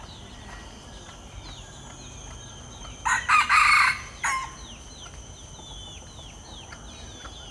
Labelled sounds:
Red Junglefowl (Gallus gallus)
- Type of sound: call
- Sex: male
- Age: adult
- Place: Singapore
- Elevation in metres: 50
- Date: 2020-10-31 08:15
- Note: This particular bird has an unusually short and high-pitched last note that distinguishes it from the other males in the area. Bird perched on branch about 3m above the ground in shady secondary forest. Fine weather. Nearby footpath busy with morning walkers. Recorded with Voice Memos app on iPhone SE (second generation) with internal microphone facing the bird